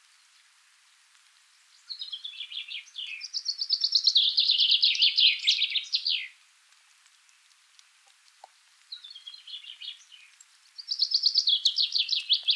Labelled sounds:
Common Chaffinch (Fringilla coelebs)